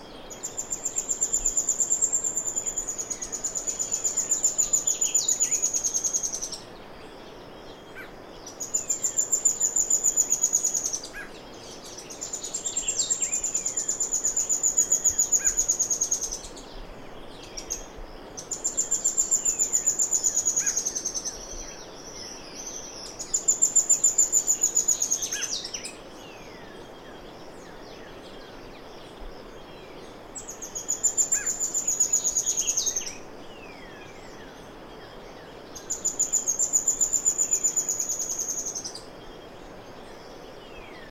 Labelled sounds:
Ash-browed Spinetail (Cranioleuca curtata)
- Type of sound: song